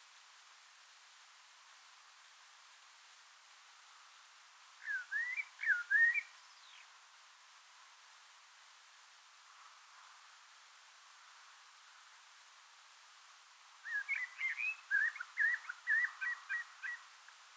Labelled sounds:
Common Blackbird (Turdus merula)
- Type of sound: song